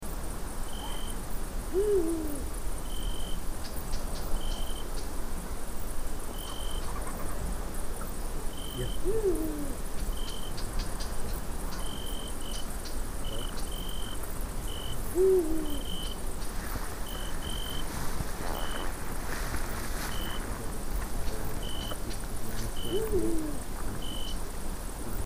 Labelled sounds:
Eurasian Eagle-Owl (Bubo bubo)
- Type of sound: song
- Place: Bolata Gorge, near Cape Kaliakra, Bulgaria
- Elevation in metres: 10
- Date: 2013-09-10 19:53